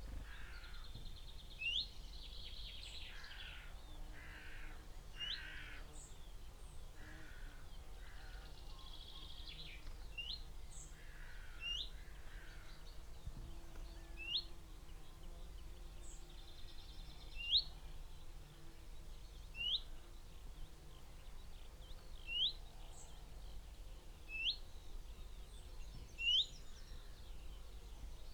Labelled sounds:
Willow Warbler (Phylloscopus trochilus)